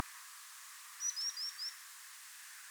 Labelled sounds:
Common Sandpiper (Actitis hypoleucos)
- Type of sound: flight call
- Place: Maarn, Utrechtse Heuvelrug, Utrecht, Netherlands
- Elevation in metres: 10
- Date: 2019-09-09 00:30